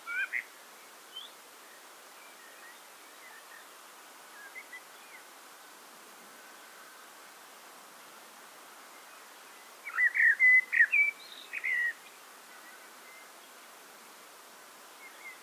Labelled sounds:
Common Blackbird (Turdus merula)
- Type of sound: song